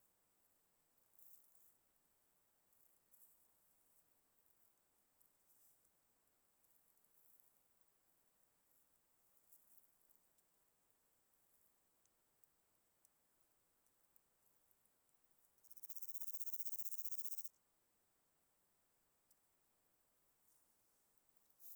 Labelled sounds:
Pyrenean Grasshopper (Omocestus antigai)
- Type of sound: calling song
- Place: (Aragon - Huesca); Sierra de Guarra, Mallata Sacuso, footpath Pedruel – Cabezo de Guarra; 29VII2021 loc2, Spain
- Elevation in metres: 1635
- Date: 2021-07-29 15:17